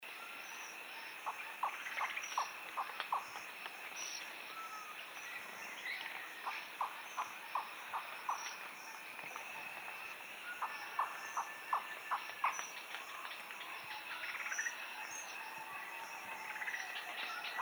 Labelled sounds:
Manu Antbird (Cercomacra manu)
- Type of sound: duet, song
- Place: Rio Chandless, Parque Estadual Chandless, Manoel Urbano, Acre, Brazil
- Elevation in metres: 200
- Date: 2008-02-18 8:10
- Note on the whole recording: DCB 604-10; natural and after play-back